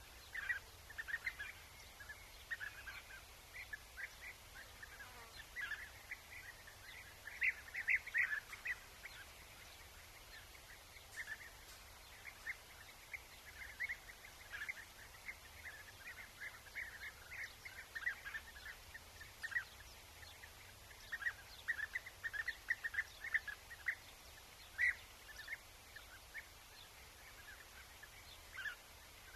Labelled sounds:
European Bee-eater (Merops apiaster)